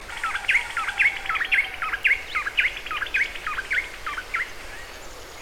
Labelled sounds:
Sclater's Wren (Campylorhynchus humilis)
- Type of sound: song
- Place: Zipolite, Oaxaca, Mexico
- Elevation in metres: 0
- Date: 2001-03-15 09:00
- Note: ID certainty 100%. (Archiv. tape 123 side A track 11 seq. A)